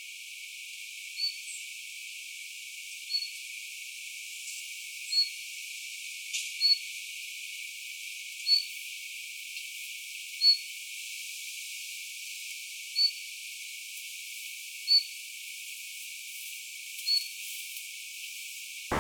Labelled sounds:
Thrush Nightingale (Luscinia luscinia)
- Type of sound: alarm call